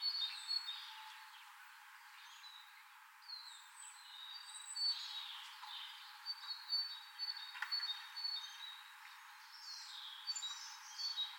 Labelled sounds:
Great Tit (Parus major)
- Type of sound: call